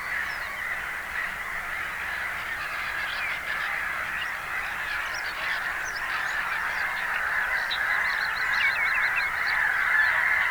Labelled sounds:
Common Greenshank (Tringa nebularia)
- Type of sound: flight call